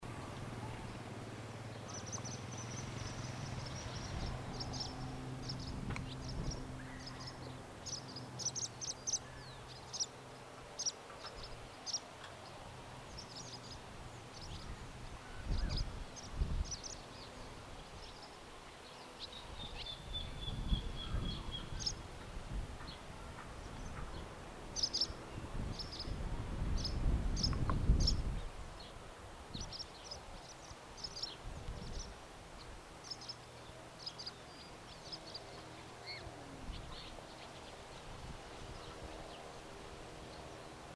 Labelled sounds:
Barn Swallow (Hirundo rustica)
- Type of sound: song
- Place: Periferias de la poblacion de Miramar_Miramar_Buenos Aires, Argentina
- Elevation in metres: 2
- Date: 2010-01-25